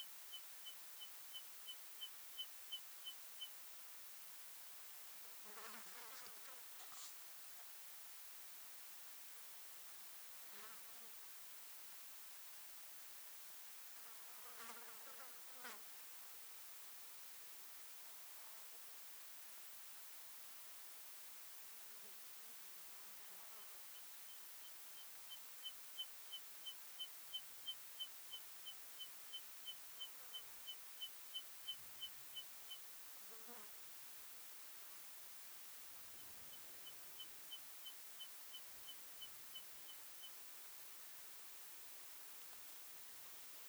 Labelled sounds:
Cricket Warbler (Spiloptila clamans)
- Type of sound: song